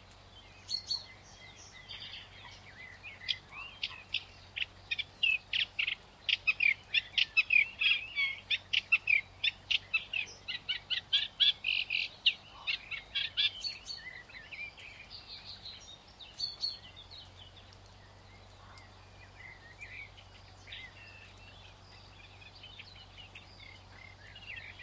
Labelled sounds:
Eurasian Reed Warbler (Acrocephalus scirpaceus)
- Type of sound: song